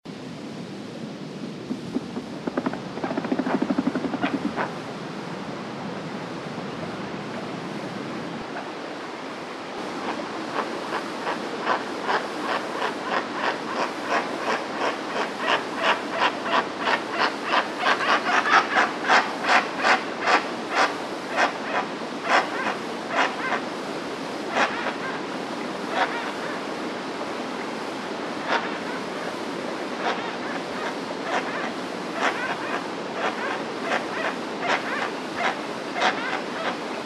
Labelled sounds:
Dusky-legged Guan (Penelope obscura)
- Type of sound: alarm call, call
- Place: Rio Piavú, Camburi, São Sebastião, São Paulo, Brazil
- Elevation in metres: 20
- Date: 1999-11-01 4:50
- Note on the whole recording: DCB 288-9, in-flight wing flutter display